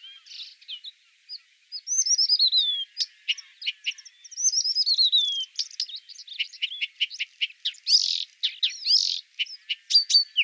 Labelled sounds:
Blyth's Reed Warbler (Acrocephalus dumetorum)
- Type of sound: song